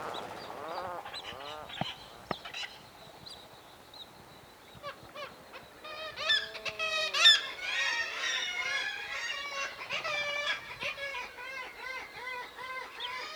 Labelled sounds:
Black-legged Kittiwake (Rissa tridactyla)